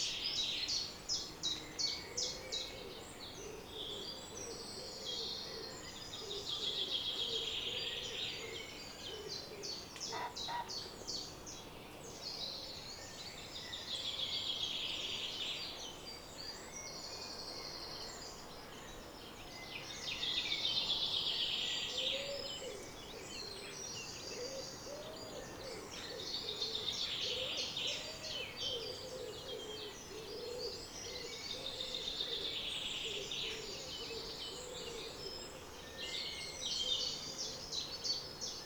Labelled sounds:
Stock Dove (Columba oenas)
- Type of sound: song